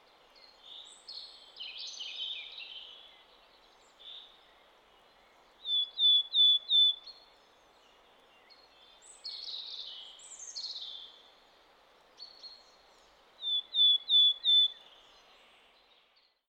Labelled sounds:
Willow Tit (Poecile montanus)
- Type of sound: song